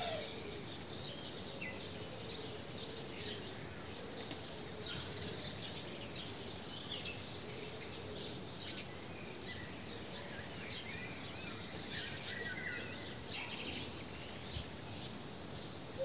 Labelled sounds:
Eurasian Collared Dove (Streptopelia decaocto)
- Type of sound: song